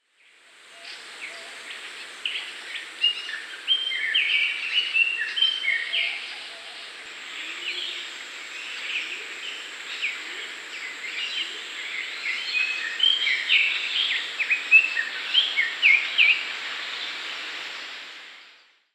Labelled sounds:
Grey Whistler (Pachycephala simplex)
- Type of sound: song
- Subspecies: peninsulae
- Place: Julatten, Mareeba Shire, Queensland, Australia
- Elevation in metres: 440
- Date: 2017-01-19 17:00